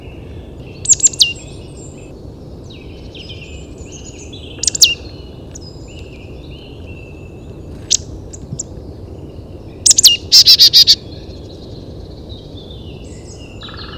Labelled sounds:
Marsh Tit (Poecile palustris)
- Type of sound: call
- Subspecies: palustris
- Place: Baarn, Baarn, Utrecht, Netherlands
- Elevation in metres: 10
- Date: 2021-03-20 08:20